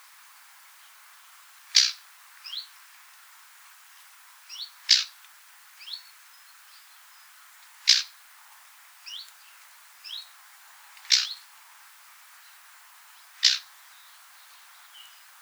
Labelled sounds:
Eurasian Reed Warbler (Acrocephalus scirpaceus)
- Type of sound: alarm call